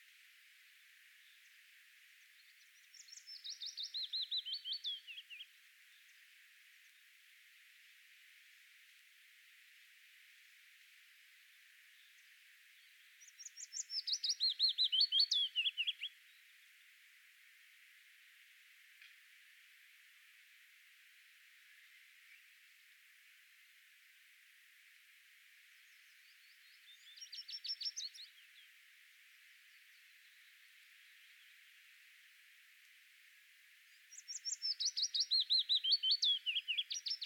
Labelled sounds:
Willow Warbler (Phylloscopus trochilus)
- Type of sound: song